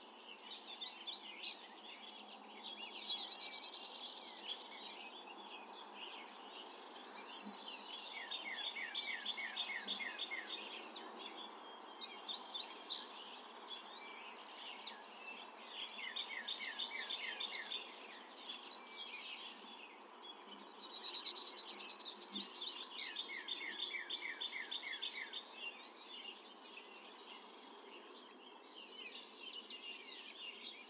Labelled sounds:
Prairie Warbler (Setophaga discolor)
- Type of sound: song